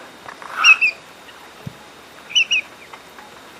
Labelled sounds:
Greater Yellowlegs (Tringa melanoleuca)
- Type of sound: alarm call
- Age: adult
- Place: Santa Rita do Novo Destino, Goiás, Chácara Jayrson, Brazil
- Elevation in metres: 500
- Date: 2021-09-09 8:40